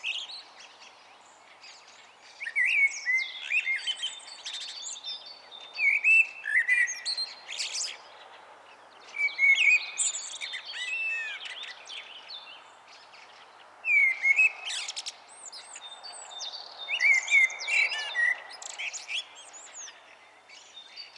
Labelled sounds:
Common Blackbird (Turdus merula)
- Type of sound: song